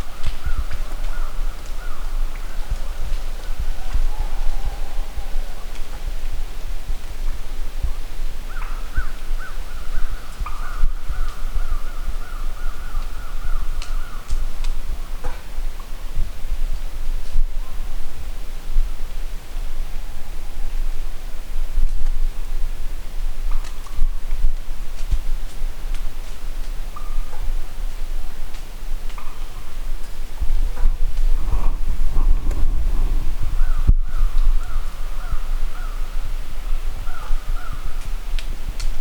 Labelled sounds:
Wild Turkey (Meleagris gallopavo)
- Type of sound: call